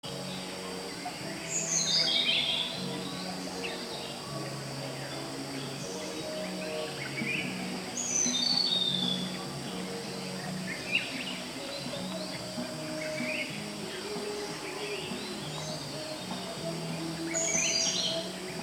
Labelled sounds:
Hainan Blue Flycatcher (Cyornis hainanus)
- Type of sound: song
- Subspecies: hainanus
- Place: Tatkon, Yamethin, Naypyidaw Union Territory, Myanmar
- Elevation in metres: 600
- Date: 2015-10-19 07:00